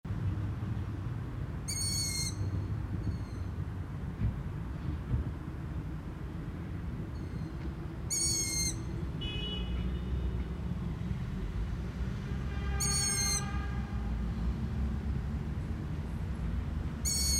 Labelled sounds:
Long-eared Owl (Asio otus)
- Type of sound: begging call
- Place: Karagözler (near Eskişehir), Tepebaşı, Eskişehir, Turkey
- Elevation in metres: 800
- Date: 2023-01-18 19:00